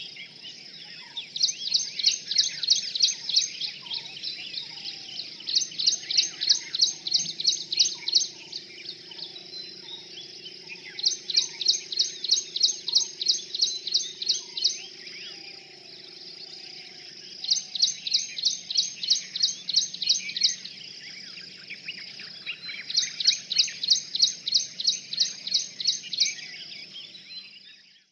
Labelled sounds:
Ashy Prinia (Prinia socialis)
- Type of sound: song